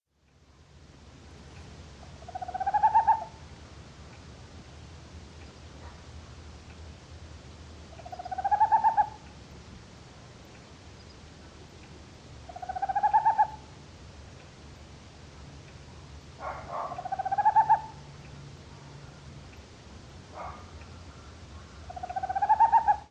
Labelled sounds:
Tropical Screech Owl (Megascops choliba)
- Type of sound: song
- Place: Eldorado, Mato Grosso do Sul state, Brazil
- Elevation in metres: 340
- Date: 2011-07-06 19:18